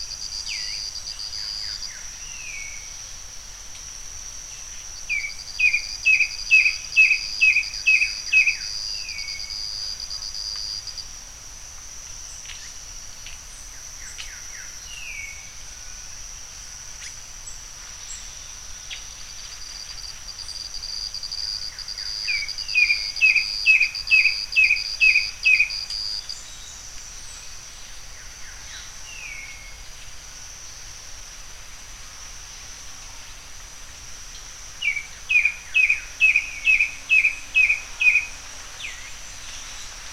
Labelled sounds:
Stripe-chested Antwren (Myrmotherula longicauda)
- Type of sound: song